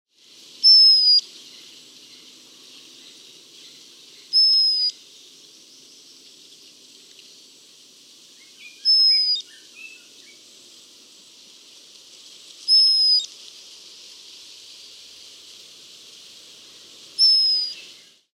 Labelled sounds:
Pied Puffbird (Notharchus tectus)
- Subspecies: subtectus